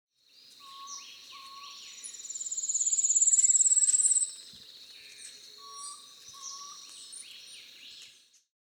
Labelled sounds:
Brown-capped Whitestart (Myioborus brunniceps)
- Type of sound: song
- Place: Calilegua NP, Jujuy, Argentina
- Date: 2013-10-20 07:00